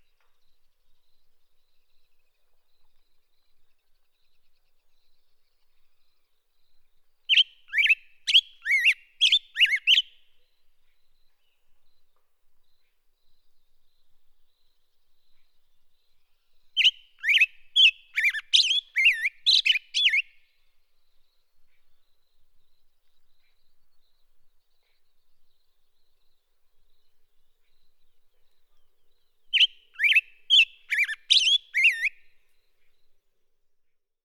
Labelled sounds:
Black-headed Grosbeak (Pheucticus melanocephalus)
- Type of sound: song